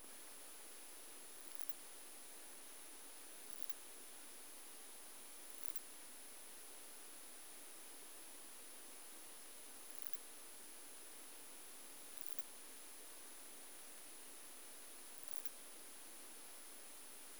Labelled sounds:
Slender Bright Bush-cricket (Poecilimon gracilis)
- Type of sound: calling song
- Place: Kärnten, Koschutnikturm bei Klagenfurt, Austria
- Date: 1980-08-28